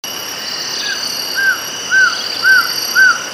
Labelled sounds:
Black-throated Trogon (Trogon rufus)
- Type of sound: song
- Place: Foz do Iguaçu, Foz do Iguaçu, Paraná, Brazil
- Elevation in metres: 180
- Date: 2017-09-22 9:03